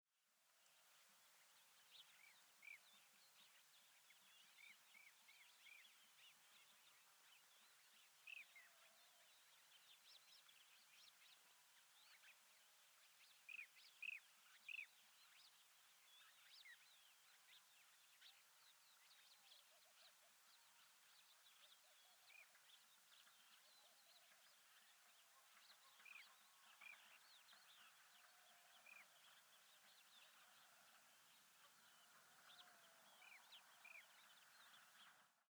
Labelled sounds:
Blue-cheeked Bee-eater (Merops persicus)
- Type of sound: flight call
- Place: Sukaity, Karmana tumani, Navoiy viloyati, Uzbekistan
- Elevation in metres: 320
- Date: 2021-05-06 06:15